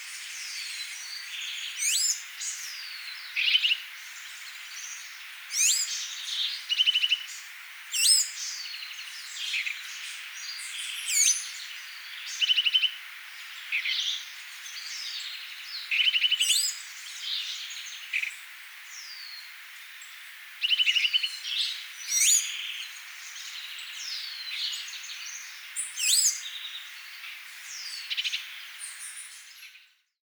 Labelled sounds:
Thick-billed Euphonia (Euphonia laniirostris)
- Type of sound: song